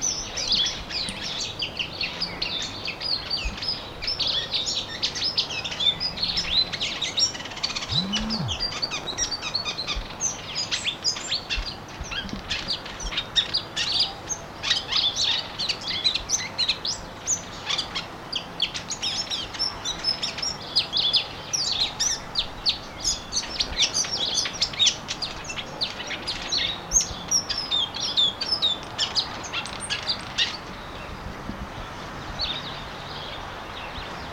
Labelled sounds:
Malachite Sunbird (Nectarinia famosa)
- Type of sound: song